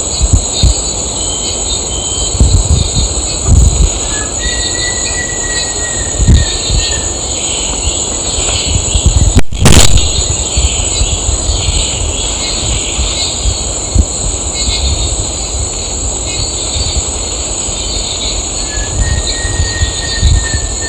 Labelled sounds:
Streak-chested Antpitta (Hylopezus perspicillatus)